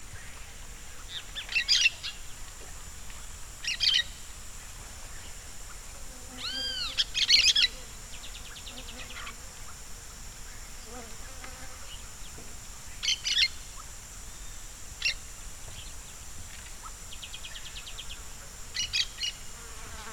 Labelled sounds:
Yellow-chevroned Parakeet (Brotogeris chiriri)
- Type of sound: ID certainty 100%. (Archiv. tape 377 side B track 29 seq. A)